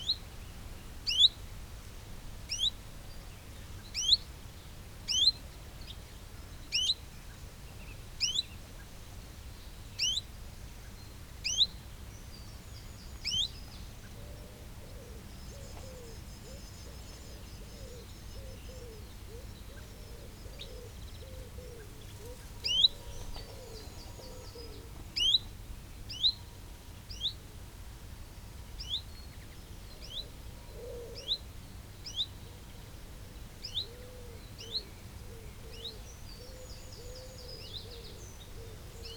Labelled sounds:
Common Chiffchaff (Phylloscopus collybita)
- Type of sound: call